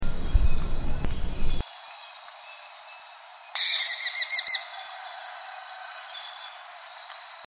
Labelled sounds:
Bat Falcon (Falco rufigularis)
- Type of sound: song
- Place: Presidente Figueiredo, Amazonas, Brazil
- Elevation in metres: 50
- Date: 2010-07-21 06:00